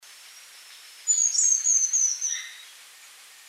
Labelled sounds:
Pin-tailed Manakin (Ilicura militaris)
- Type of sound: song
- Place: Ouro Branco, Minas Gerais, Brazil
- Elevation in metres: 1280
- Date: 2012-07-03 11:23
- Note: DCB 658-6c